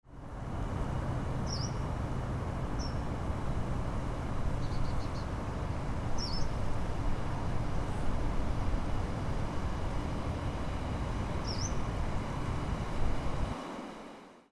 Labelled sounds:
Yellow-browed Warbler (Phylloscopus inornatus)
- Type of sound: call
- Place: Hanzeland, Zwolle, Overijssel, Netherlands
- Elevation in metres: 0
- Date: 2014-10-05 15:00